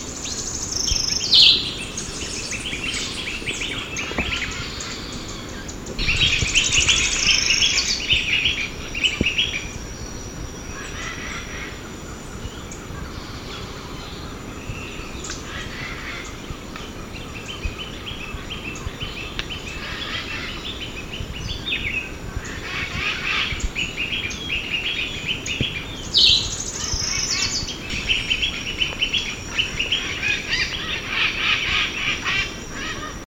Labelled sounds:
Sooty-headed Tyrannulet (Phyllomyias griseiceps)